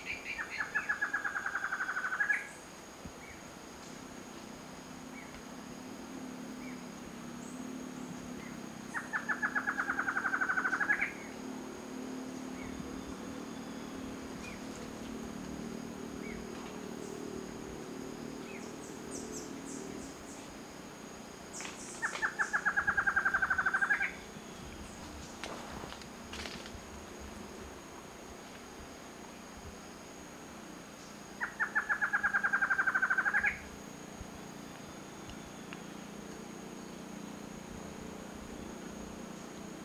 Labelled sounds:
Acre Antshrike (Thamnophilus divisorius)
- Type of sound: song